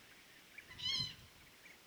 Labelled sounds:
Common Moorhen (Gallinula chloropus)
- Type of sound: call
- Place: Jurilovca, Jurilovca, Tulcea, Romania
- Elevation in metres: 0
- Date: 2023-07-04 07:00
- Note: Reed bed at liman. No edit